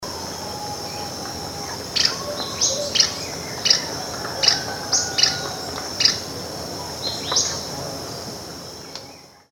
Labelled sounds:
Golden-winged Tody-Flycatcher (Poecilotriccus calopterus)
- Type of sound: call
- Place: Morona-Santiago: e-slope Cord. de Cutucú: Uuntsuants, Ecuador
- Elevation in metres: 560
- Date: 2002-02-03 06:45